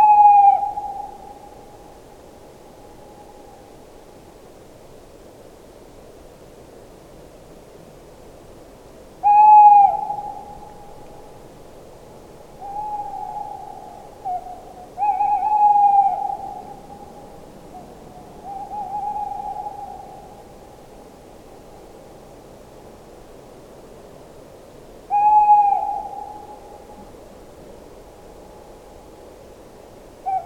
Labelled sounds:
Tawny Owl (Strix aluco)